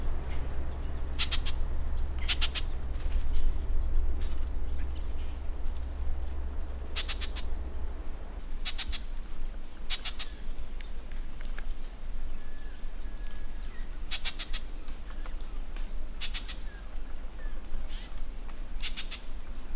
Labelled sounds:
Spotted Wren (Campylorhynchus gularis)
- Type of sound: call
- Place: Agua Zarca, San Luis Potosi, Mexico
- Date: 2005-12-31 12:00
- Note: Alarm call? Given by one member of a flock, apparently agitated by my presence